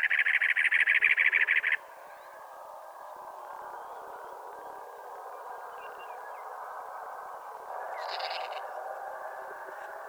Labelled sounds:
Cactus Wren (Campylorhynchus brunneicapillus)